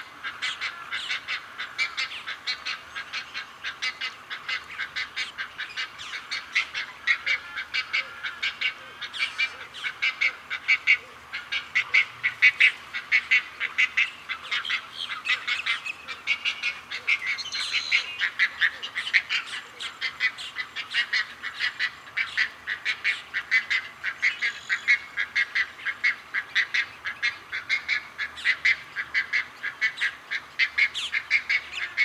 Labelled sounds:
Great Egret (Ardea alba)
- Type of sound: begging call